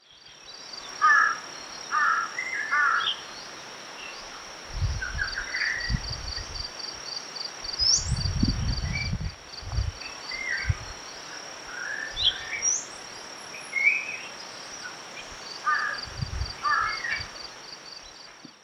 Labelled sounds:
Large-billed Crow (Corvus macrorhynchos)
- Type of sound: call
- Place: Mekong channels, Sangthong district, Vientiane Prefecture, Laos
- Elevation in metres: 180
- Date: 2023-12-04 07:45